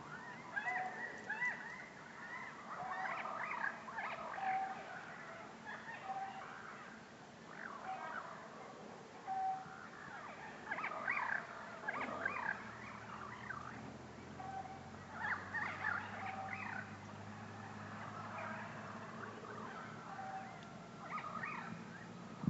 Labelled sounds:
Cuban Crow (Corvus nasicus)
- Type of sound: call